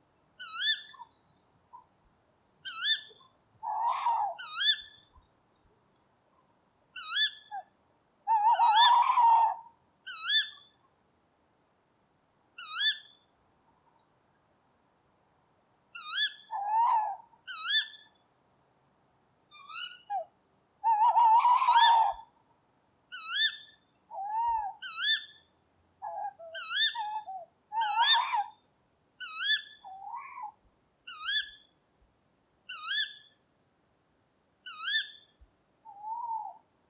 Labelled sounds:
Tawny Owl (Strix aluco)